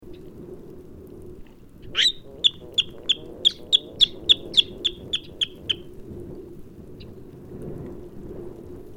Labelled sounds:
Austral Rail (Rallus antarcticus)
- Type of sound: song
- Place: PN Torres del Paine, XII Region, Chile
- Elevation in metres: 150
- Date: 2011-10-28 10:30
- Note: response to playback; agitated duet from a pair of birds. Heavy wind noise in the background